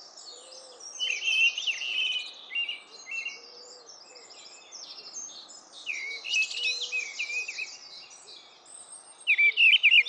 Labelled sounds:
Mistle Thrush (Turdus viscivorus)
- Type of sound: song